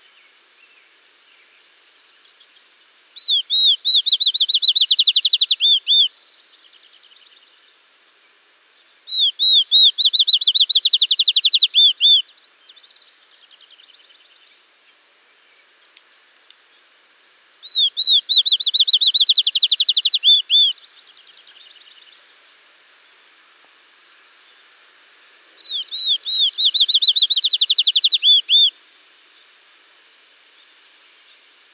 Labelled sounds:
Field Sparrow (Spizella pusilla)
- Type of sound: song